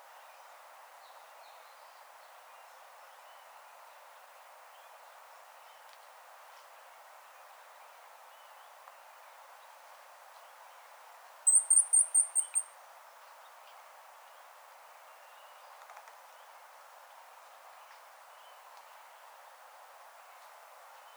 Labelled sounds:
Band-tailed Fruiteater (Pipreola intermedia)
- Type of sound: call?